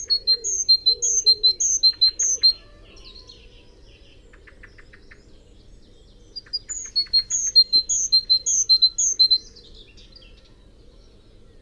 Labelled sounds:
Great Tit (Parus major)
- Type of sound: call, song
- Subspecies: newtoni
- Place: Ryedale District (near Helperthorpe), North Yorkshire, England, United Kingdom
- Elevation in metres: 80
- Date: 2018-05-15 04:45